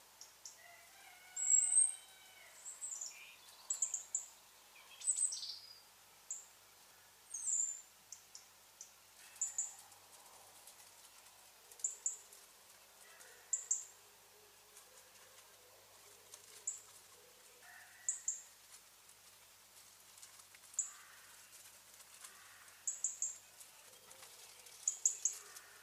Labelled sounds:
European Robin (Erithacus rubecula)
- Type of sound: call, song
- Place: Pléhédel, Côtes-d'Armor, Bretagne, France
- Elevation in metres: 90
- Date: 2020-06-29 05:30
- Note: First song on waking